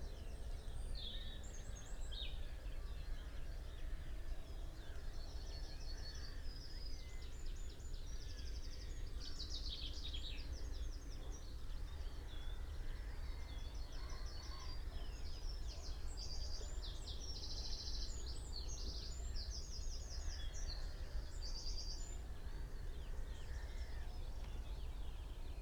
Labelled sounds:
Carrion Crow (Corvus corone)